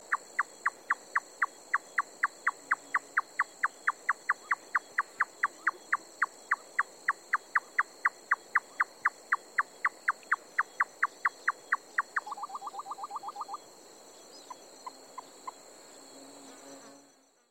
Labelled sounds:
Swamp Nightjar (Caprimulgus natalensis)
- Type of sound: song
- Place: Boléko, Lope, Ogooué-Ivindo, Gabon
- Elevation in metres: 120
- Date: 2024-02-09 18:45